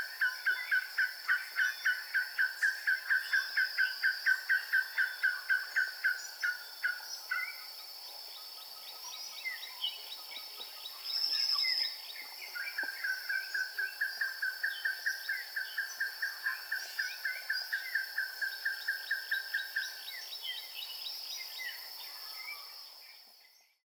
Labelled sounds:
Yellow-whiskered Greenbul (Eurillas latirostris)
- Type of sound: call